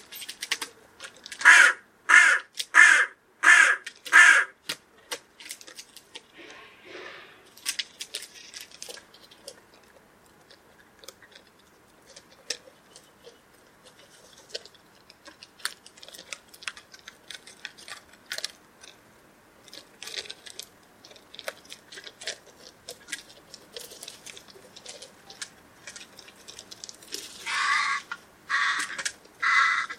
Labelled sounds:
Hooded Crow (Corvus cornix)
- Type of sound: call